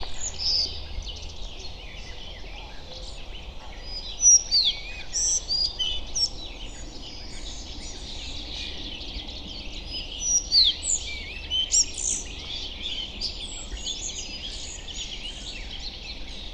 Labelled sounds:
European Pied Flycatcher (Ficedula hypoleuca)
- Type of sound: song
- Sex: male
- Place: Norra lunden, Ottenby, Kalmar län, Sweden
- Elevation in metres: 10
- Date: 2020-05-22 07:30
- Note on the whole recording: Odd song that recalls collared flycatcher